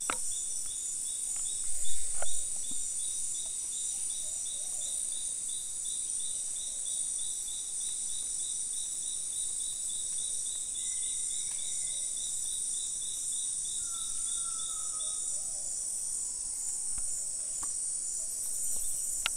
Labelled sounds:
Ochre-striped Antpitta (Grallaria dignissima)
- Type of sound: song
- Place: Sinchichicta 1, Orellana, Ecuador
- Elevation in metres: 220
- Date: 2014-08-03 18:00